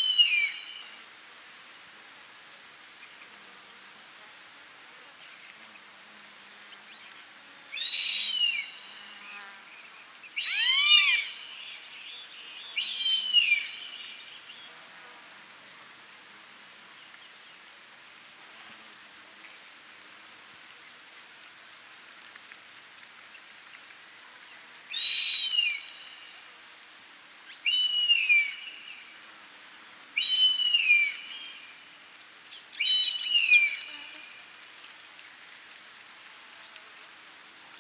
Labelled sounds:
Harpy Eagle (Harpia harpyja)
- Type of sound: call